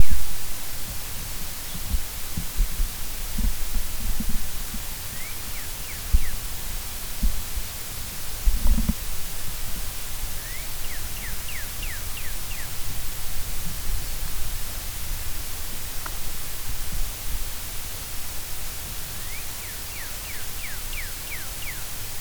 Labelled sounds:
Northern Cardinal (Cardinalis cardinalis)
- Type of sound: song
- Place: Sunset Deck parking lot, Warbler Vista, Balcones Canyonlands National Wildlife Refuge, TX, United States
- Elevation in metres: 391
- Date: 2016-05-29 10:35
- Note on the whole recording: Recording edits: normalized to -1.0 db. Removed narration. Split out individual males into two recordings